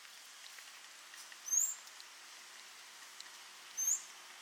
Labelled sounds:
Sayaca Tanager (Thraupis sayaca)
- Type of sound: call
- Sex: male
- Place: Miranda, Miranda, Mato Grosso do Sul, Brazil
- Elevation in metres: 120
- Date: 2016-11-06 16:00
- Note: Calling from about 10 feet away from a perch on the side of a building. Recording high-pass filtered